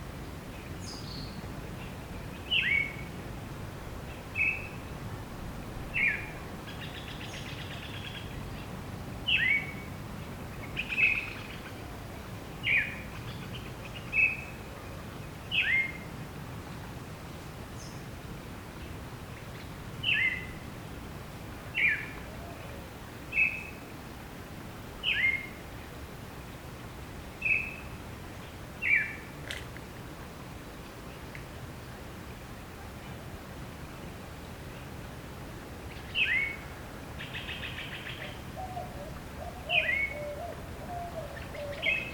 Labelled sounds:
Red-legged Thrush (Turdus plumbeus)
- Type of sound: song